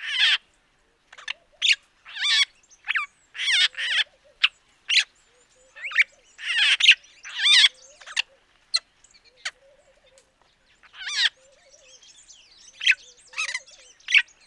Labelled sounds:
Greater Blue-eared Starling (Lamprotornis chalybaeus)
- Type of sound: song